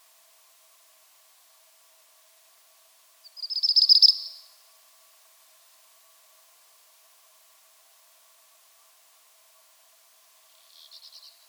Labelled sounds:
Black Redstart (Phoenicurus ochruros)
- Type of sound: song